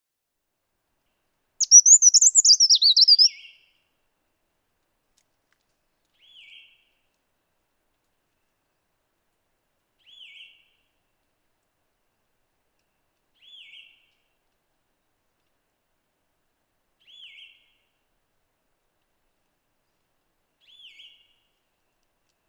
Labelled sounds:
Scaly-breasted Cupwing (Pnoepyga albiventer)
- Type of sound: song
- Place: Sau Kharak, Uttarakhand, India
- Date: 2019-04-21 14:32